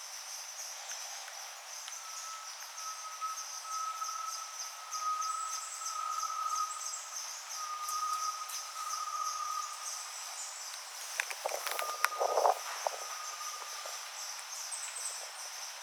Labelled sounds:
Great Tinamou (Tinamus major)
- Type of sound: song
- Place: Canopy Tower, Panama
- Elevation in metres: 220
- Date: 2022-11-22 06:30